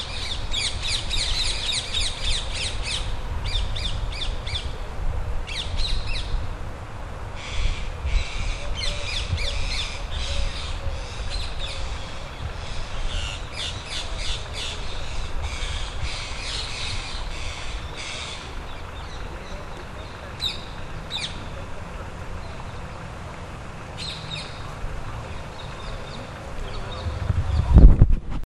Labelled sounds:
Rose-ringed Parakeet (Psittacula krameri)
- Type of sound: call